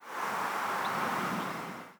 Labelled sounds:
Common Chaffinch (Fringilla coelebs)
- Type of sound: flight call
- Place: Monument A Georges Brugmann (near Jette), Bruxelles, Belgium
- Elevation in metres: 40
- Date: 2020-03-20 05:59
- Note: NFC-recording: Editing amplify +20db. Hi-Pass: 2000 Hz - 6db